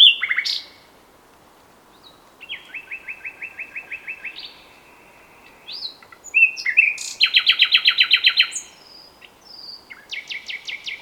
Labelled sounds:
Common Nightingale (Luscinia megarhynchos)
- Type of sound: song